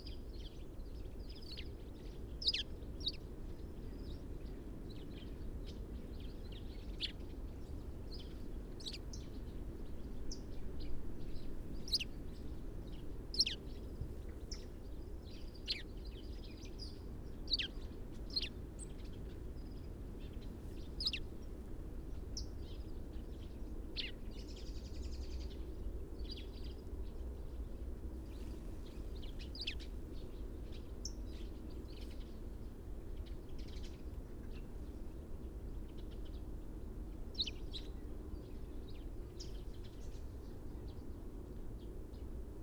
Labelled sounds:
Eurasian Tree Sparrow (Passer montanus)